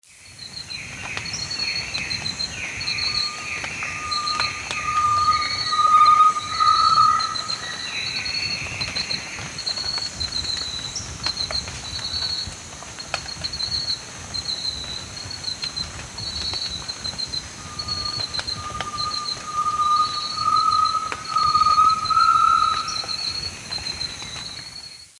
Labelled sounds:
Great Tinamou (Tinamus major)
- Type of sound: song
- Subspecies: latifrons
- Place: Esmeraldas: right bank Rio Santiago, above Estero Pote 7 km E Playa de Oro, Ecuador
- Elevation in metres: 120
- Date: 1999-10-18 6:20